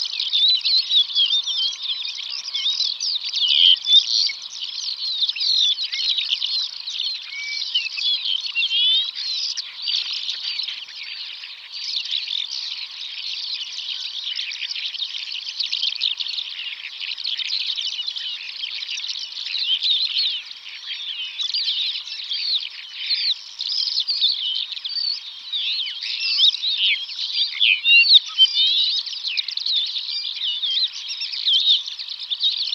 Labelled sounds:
Dupont's Lark (Chersophilus duponti)
- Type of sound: song